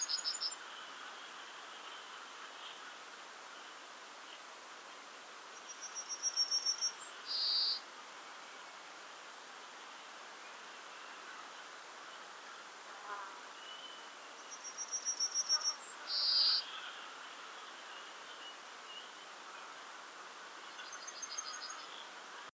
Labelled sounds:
Yellowhammer (Emberiza citrinella)
- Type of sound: song